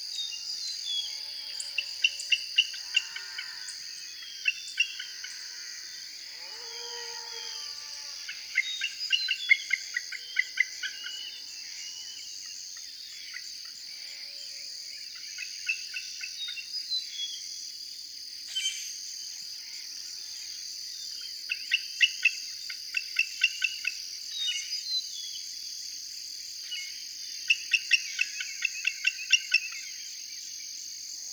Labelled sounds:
Bald Eagle (Haliaeetus leucocephalus)
- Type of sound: call